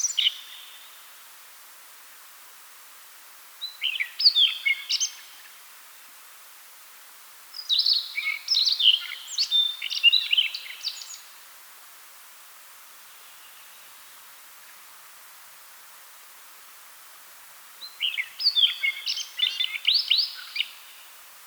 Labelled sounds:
Siberian Rubythroat (Calliope calliope)
- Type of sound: song